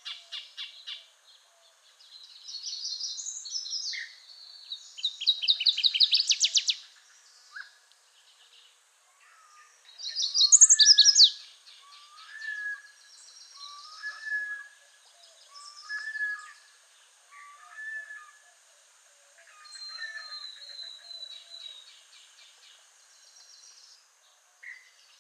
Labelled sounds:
Northern Waterthrush (Parkesia noveboracensis)